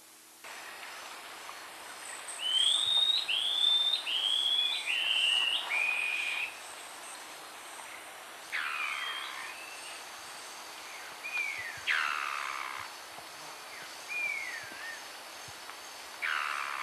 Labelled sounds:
White-throated Antbird (Oneillornis salvini)